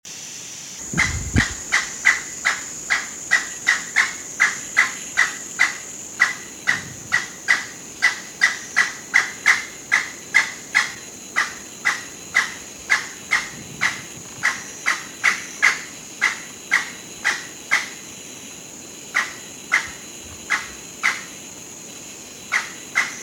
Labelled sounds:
Russet-backed Oropendola (Psarocolius angustifrons)
- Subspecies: negletus
- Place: Vereda La Esmeralda, Alto río Yurayaco, Colombia
- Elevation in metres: 1000
- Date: 2000-01-09